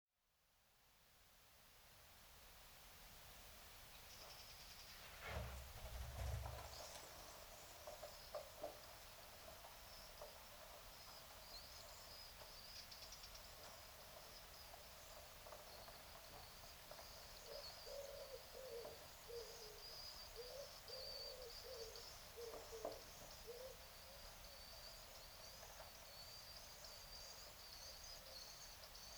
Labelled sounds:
White-rumped Swift (Apus caffer)
- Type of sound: begging call
- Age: adult, juvenile
- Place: Córdoba (near Santa María de Trassierra), Córdoba, Andalucía, Spain
- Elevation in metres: 360
- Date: 2021-08-06
- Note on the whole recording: Ubicación exacta no revelada por seguridad de las aves. esta pareja de vencejo cafre está criando en un nido usurpado de golondrina dáurica que se ubica en un túnel de drenaje de carretera. El hábitat consiste en una zona de sierra escarpada y rocosa parcialmente cubierta de pinos, encinas y matorral mediterráneo. Uno de los adultos entra a alimentar a los pollos y además de las llamadas de petición de éstos podemos oír el zumbido de las alas del progenitor al entrar y salir del nido